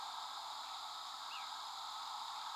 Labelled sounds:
Swainson's Thrush (Catharus ustulatus)
- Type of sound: nocturnal flight call
- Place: Hazen St. 2 WB (near Norwich), Windsor County, Vermont, United States
- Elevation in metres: 170
- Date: 2022-10-07 01:40